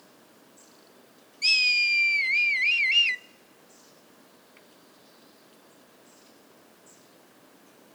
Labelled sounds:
Red Kite (Milvus milvus)
- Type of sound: song
- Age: adult
- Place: Galez, Hautes-Pyrénées, Occitanie, Barran, France
- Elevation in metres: 460
- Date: 2024-03-03 18:00
- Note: On the top of an old oak